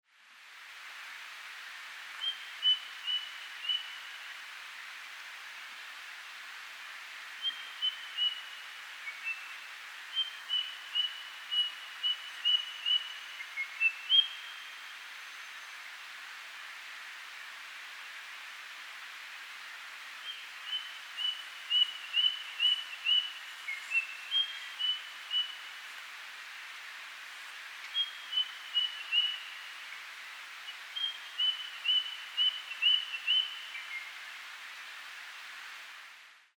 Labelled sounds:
White-starred Robin (Pogonocichla stellata)
- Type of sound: song
- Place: Mgahinga National Park, Kisoro, Uganda
- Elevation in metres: 2400
- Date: 2015-02-24 12:45